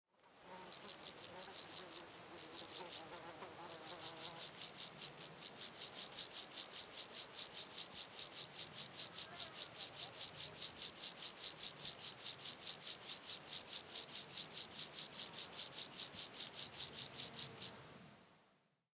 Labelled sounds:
Heath Grasshopper (Chorthippus vagans)
- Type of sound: calling song
- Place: Sierra Norte (near Navacerrada), Madrid, Comunidad de Madrid, Spain
- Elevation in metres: 2000
- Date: 2016-08-16 15:20